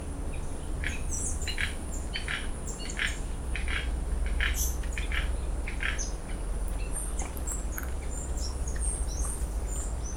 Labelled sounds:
Yellow-eared Toucanet (Selenidera spectabilis)
- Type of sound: call
- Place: Quebrada Gonzales Trail, Costa Rica
- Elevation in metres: 500
- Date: 2022-04-13 09:30